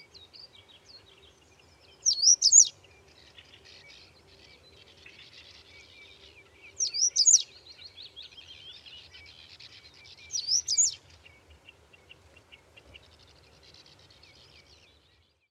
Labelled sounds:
Citrine Wagtail (Motacilla citreola)
- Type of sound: song